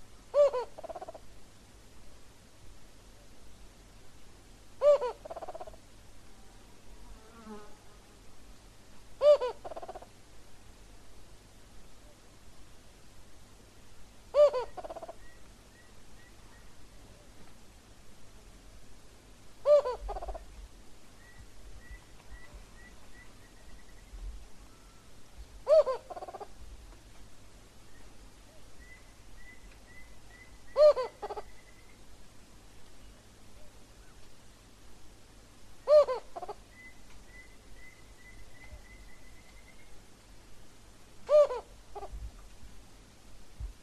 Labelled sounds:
Jocotoco Antpitta (Grallaria ridgelyi)